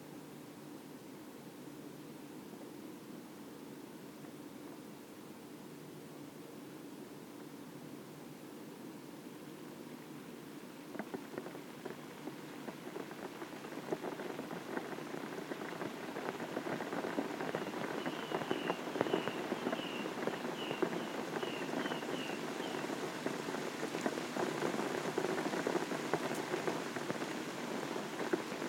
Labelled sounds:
Dunlin (Calidris alpina)
- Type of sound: flight call, nocturnal flight call
- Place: Goeree-Overflakkee (near Ooltgensplaat), Goeree-Overflakkee, Zuid-Holland, Netherlands
- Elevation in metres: 0
- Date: 2021-04-12 03:52